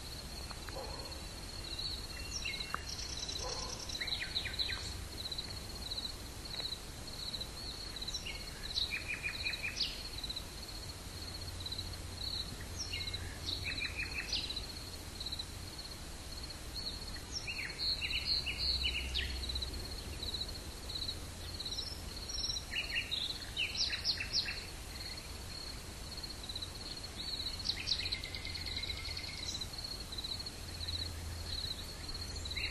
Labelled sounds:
Common Nightingale (Luscinia megarhynchos)
- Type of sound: song